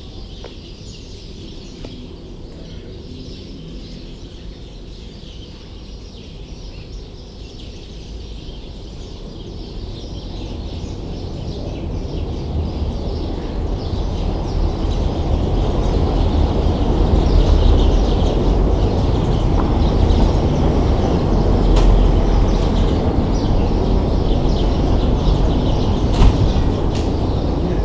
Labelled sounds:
House Sparrow (Passer domesticus)
- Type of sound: song